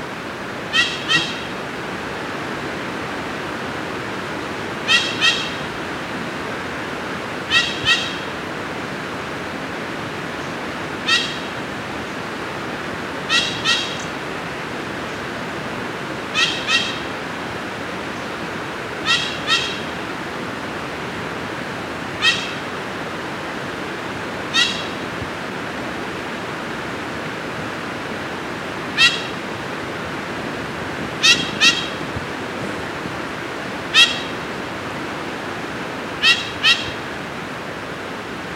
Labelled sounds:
Black-collared Jay (Cyanolyca armillata)
- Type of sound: call